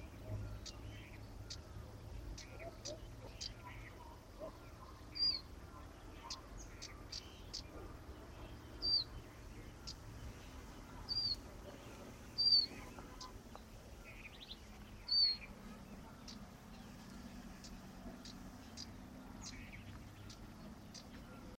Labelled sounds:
Aberrant Bush Warbler (Horornis flavolivaceus)
- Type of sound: call